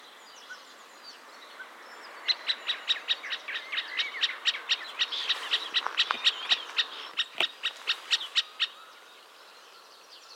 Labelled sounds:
Middle Spotted Woodpecker (Dendrocoptes medius)
- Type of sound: call
- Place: Neuville-sur-Sarthe, Sarthe, Pays de la Loire, France
- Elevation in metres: 120
- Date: 2021-03-08 11:00